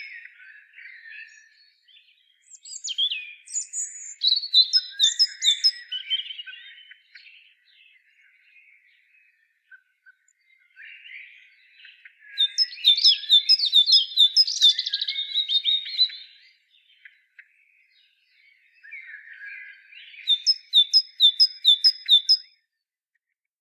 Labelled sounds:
Great Tit (Parus major)
- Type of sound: song